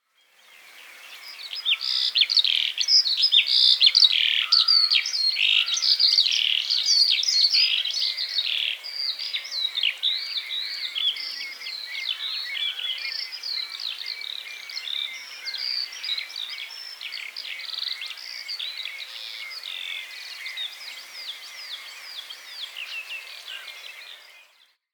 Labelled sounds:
Eurasian Skylark (Alauda arvensis)
- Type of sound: song
- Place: Maldon District (near Tolleshunt D'Arcy), Essex, England, United Kingdom
- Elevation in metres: 10
- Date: 2014-06-23 07:00